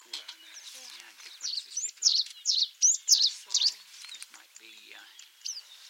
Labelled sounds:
Churring Cisticola (Cisticola njombe)
- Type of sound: song
- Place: Igumbilo Ranch, Makete, Njombe, Mbeya Region, Tanzania
- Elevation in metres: 2600
- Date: 2018-12-26 06:30